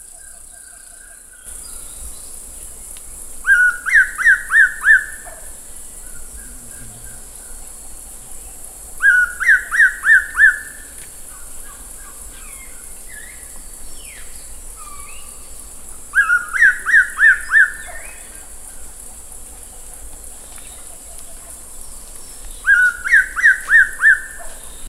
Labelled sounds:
Coquerel's Coua (Coua coquereli)
- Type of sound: song